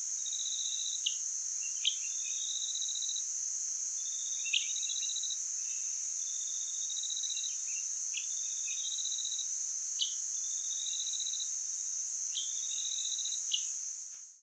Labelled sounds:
Grey-crowned Warbler (Phylloscopus tephrocephalus)
- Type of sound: call